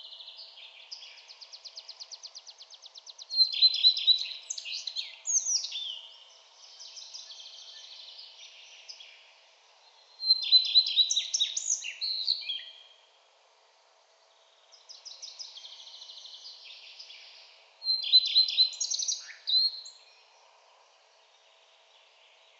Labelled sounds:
Common Redstart (Phoenicurus phoenicurus)
- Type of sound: song